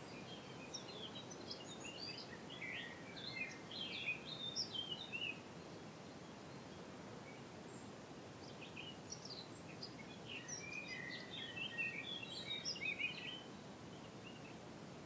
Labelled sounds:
Eurasian Blackcap (Sylvia atricapilla)